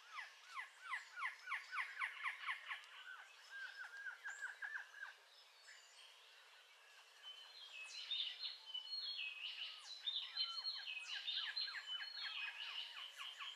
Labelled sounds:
Citreoline Trogon (Trogon citreolus)